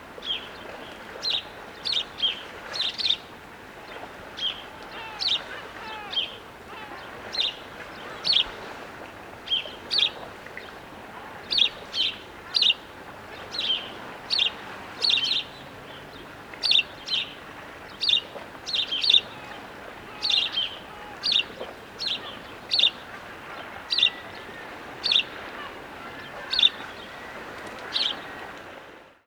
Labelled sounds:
House Sparrow (Passer domesticus)
- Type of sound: call